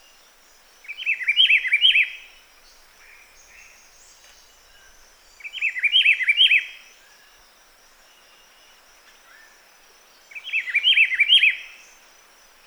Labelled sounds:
Rufous-browed Peppershrike (Cyclarhis gujanensis)
- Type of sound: canto